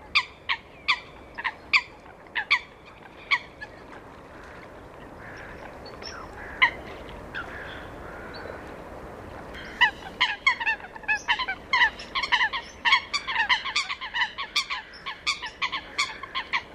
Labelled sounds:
Eurasian Coot (Fulica atra)
- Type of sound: call